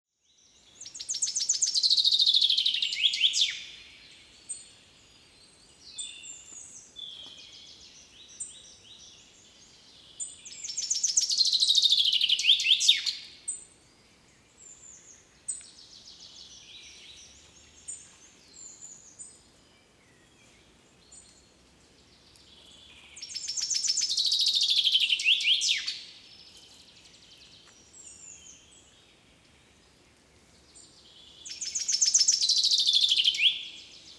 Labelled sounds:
Common Chaffinch (Fringilla coelebs)
- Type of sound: song
- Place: Pidhirne, Irshavs'kyi district, Zakarpattia Oblast, Ukraine
- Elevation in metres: 850
- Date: 2023-05-05 08:45